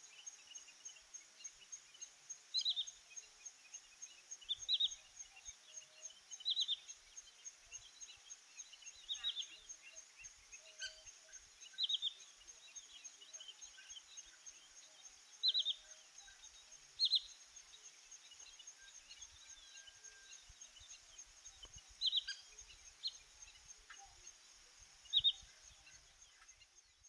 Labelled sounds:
Wood Sandpiper (Tringa glareola)
- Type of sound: call